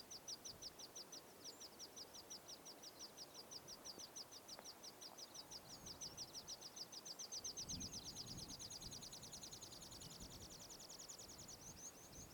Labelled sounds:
European Rock Pipit (Anthus petrosus)
- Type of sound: song